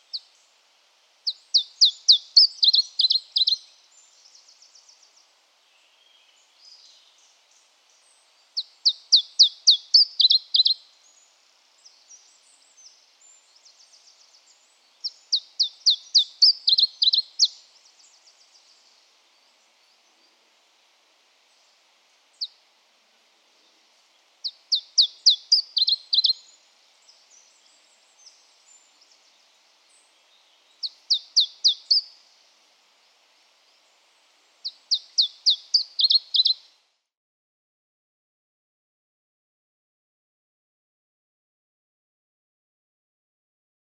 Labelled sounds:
Iberian Chiffchaff (Phylloscopus ibericus)
- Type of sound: song